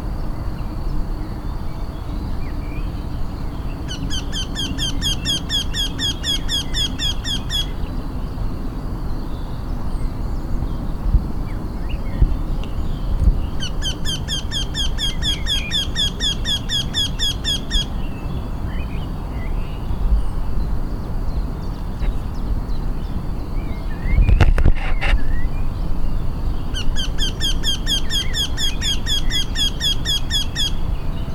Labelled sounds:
Eurasian Wryneck (Jynx torquilla)
- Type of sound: song